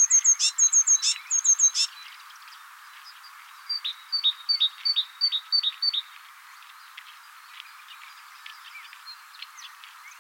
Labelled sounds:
Great Tit (Parus major)
- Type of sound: song